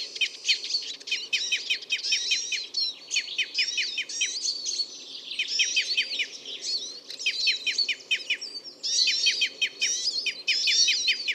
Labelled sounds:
Red Crossbill (Loxia curvirostra)